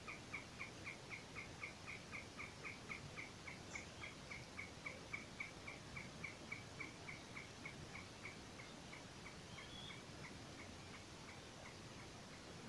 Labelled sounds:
Blackish Tapaculo (Scytalopus latrans)
- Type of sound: song
- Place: Monterredondo, Cundinamarca, Colombia
- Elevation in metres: 1950
- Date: 2017-12-31 06:15